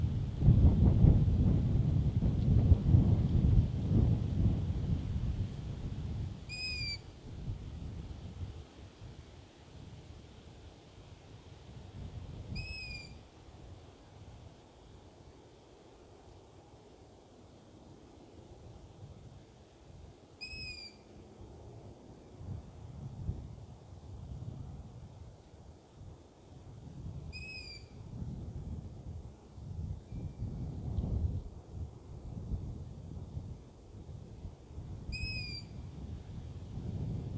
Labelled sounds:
Long-eared Owl (Asio otus)
- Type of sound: call
- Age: juvenile
- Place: Marateca, Palmela, Setúbal, Portugal
- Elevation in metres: 60
- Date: 2019-05-16 21:30